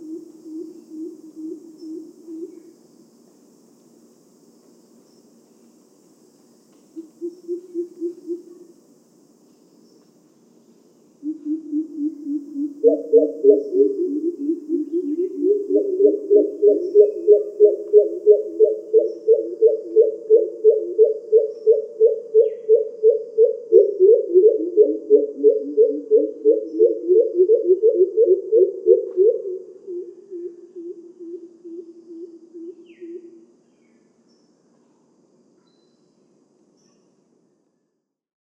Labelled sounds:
Andaman Coucal (Centropus andamanensis)
- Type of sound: song
- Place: Mount Harriet NP, South Andaman County, Andaman and Nicobar Islands, India
- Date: 2017-04-23 8:00